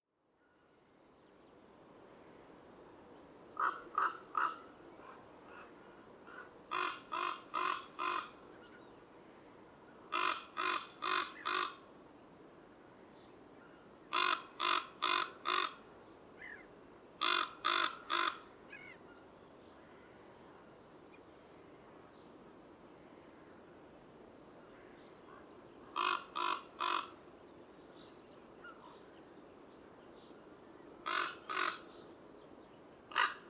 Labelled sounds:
Northern Raven (Corvus corax)
- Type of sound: call, duet
- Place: Reola, Kambja Parish, Tartu maakond, Estonia
- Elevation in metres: 30
- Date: 2021-04-27 09:30